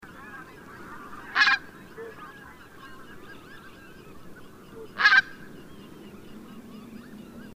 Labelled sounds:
Taiga Bean Goose (Anser fabalis)
- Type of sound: flight call
- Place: Noteć River Valley (near Nowy Dwór), Wielkopolskie Voivodeship, Poland
- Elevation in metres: 50
- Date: 2014-02-22 09:00